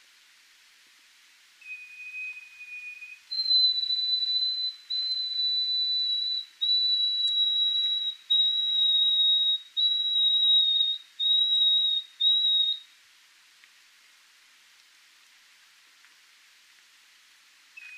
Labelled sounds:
Paramo Seedeater (Catamenia homochroa)